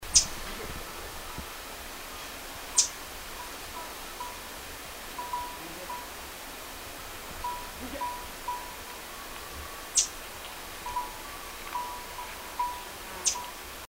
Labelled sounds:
Scaly-breasted Cupwing (Pnoepyga albiventer)
- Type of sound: call
- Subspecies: albiventer
- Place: Tashigang, Trashigang, Bhutan
- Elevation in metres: 800
- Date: 2012-11-17 10:30